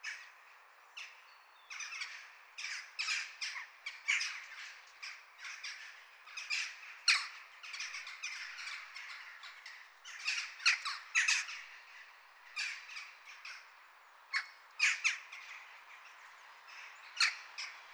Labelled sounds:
Western Jackdaw (Coloeus monedula)
- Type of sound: call